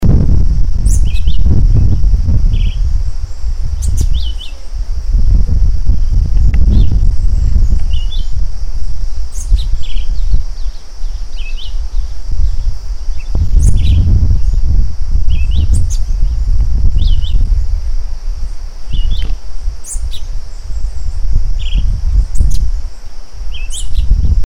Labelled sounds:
Yellow-green Vireo (Vireo flavoviridis)
- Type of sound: call
- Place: Pueblo Rico, Risaralda, Colombia
- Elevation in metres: 2000
- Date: 2017-01-27 15:00